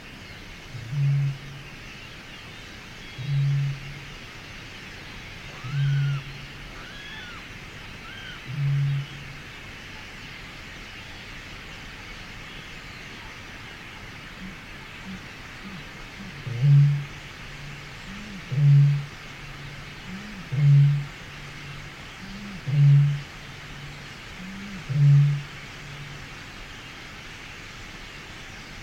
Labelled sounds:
Eurasian Bittern (Botaurus stellaris)
- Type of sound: song
- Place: Gmina Lubasz (near Krucz), Czarnków-Trzcianka County, Greater Poland Voivodeship, Poland
- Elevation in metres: 60
- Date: 2022-04-03 18:30
- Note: fispond, reeds, 2 males (background - noise of Starlings)